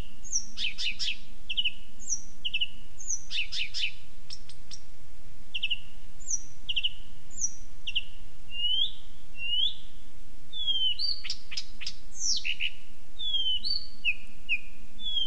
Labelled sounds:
Blyth's Reed Warbler (Acrocephalus dumetorum)
- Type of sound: song